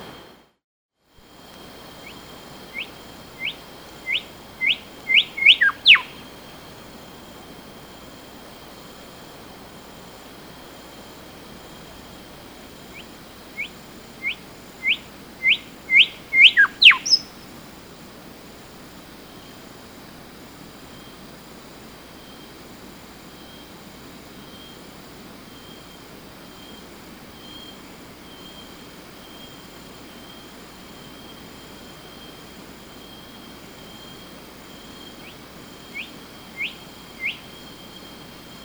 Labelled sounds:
Golden-backed Whistler (Pachycephala aurea)